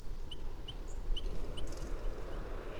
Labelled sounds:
Eurasian Bullfinch (Pyrrhula pyrrhula)
- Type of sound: call
- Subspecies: europaea
- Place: Greifswalder Oie, Mecklenburg-Vorpommern, Germany
- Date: 2016-12-22